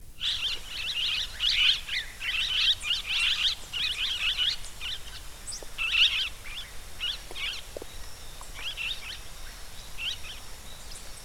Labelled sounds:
Barred Parakeet (Bolborhynchus lineola)
- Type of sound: flight call
- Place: Campamento La Trampa, Tachira, Venezuela
- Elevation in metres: 1000
- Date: 2000-08-02 17:00
- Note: ID certainty 100%. (Archiv. tape 115 side A track 28 seq. A)